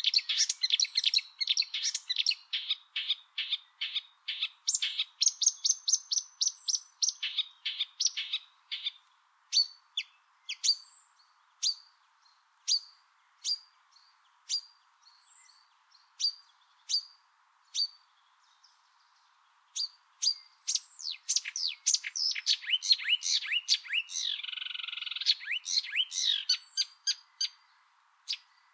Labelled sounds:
Marsh Warbler (Acrocephalus palustris)
- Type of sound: song